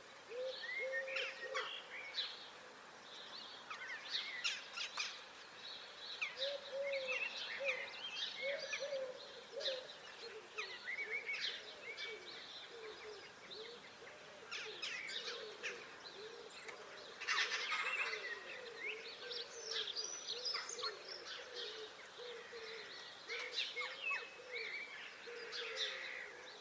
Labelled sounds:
Dunnock (Prunella modularis)
- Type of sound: song